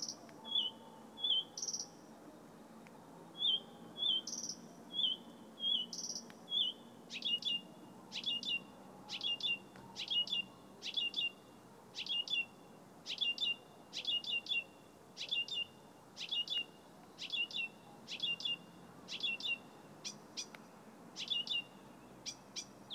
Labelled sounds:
Blyth's Reed Warbler (Acrocephalus dumetorum)
- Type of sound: song